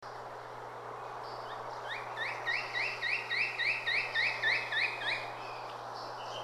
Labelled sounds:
Cocoa Woodcreeper (Xiphorhynchus susurrans)
- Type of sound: song
- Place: Parque Nacional Carara, Puntaneras, Costa Rica
- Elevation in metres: 20